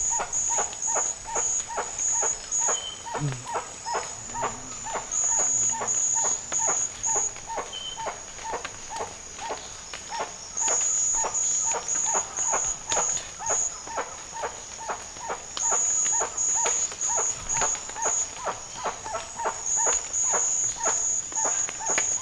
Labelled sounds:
Spix's Guan (Penelope jacquacu)
- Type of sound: call